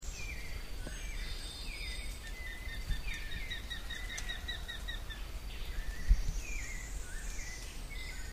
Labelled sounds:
Rufous-thighed Hawk (Accipiter erythronemius)
- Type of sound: song
- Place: Lajeado Grande, Alpestre, Rio Grande do Sul, Brazil
- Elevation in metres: 275
- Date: 2008-09-29